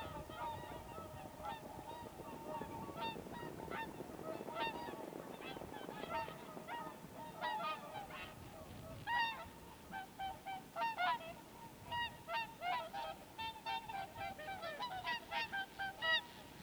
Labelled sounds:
Whooper Swan (Cygnus cygnus)
- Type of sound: flight call